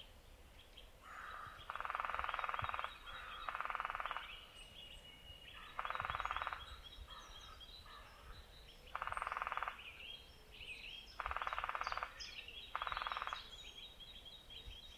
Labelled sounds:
Lesser Spotted Woodpecker (Dryobates minor)
- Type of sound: drumming